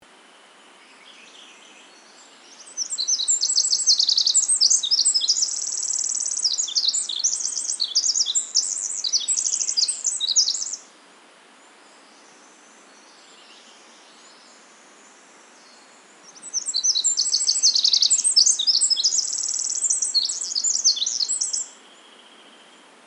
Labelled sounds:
Pacific Wren (Troglodytes pacificus)
- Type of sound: song
- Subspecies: pacificus
- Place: Carmel, Monterey, California, United States
- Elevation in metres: 100
- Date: 2013-06-11 10:00